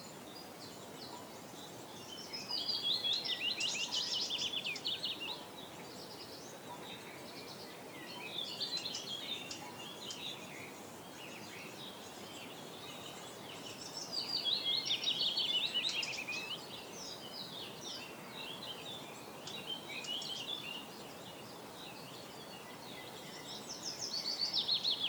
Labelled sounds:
Willow Warbler (Phylloscopus trochilus)
- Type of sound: song